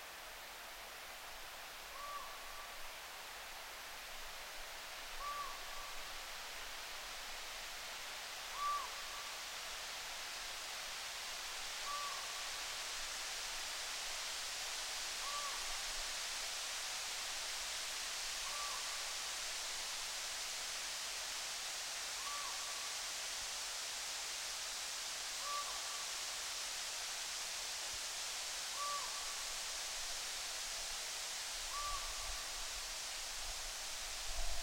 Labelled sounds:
Collared Forest Falcon (Micrastur semitorquatus)
- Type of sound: song